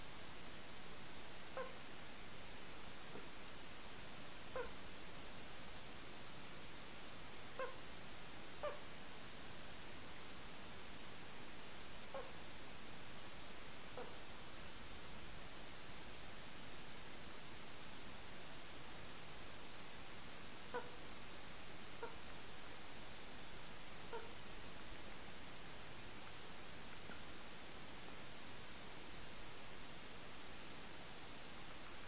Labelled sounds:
Golden Eagle (Aquila chrysaetos)
- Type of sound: "small talk" calls of unknown function
- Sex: female
- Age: adult
- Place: Umeå, Umeå Municipality, Västerbottens län, Sweden
- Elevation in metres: 10
- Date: 2023-03-11 16:00
- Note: Unmodified, “small talk”, calls of unknown function by an adult, likely female, Golden Eagle in the nest, close to or during egglaying; presumably this type of calls can only be heard at short distance. Territory code: Ume02AC; coordinates given are not for that site but for the center of Umeå municipality. The recording was made within <100 m from the nest; recorder being deployed in October 2022 with delayed start date until 15 February 2023. Habitat: small hill with coniferous forest of pine (Pinus sylvestris) and spruce (Picea abies), altidude: approx. 290 m asl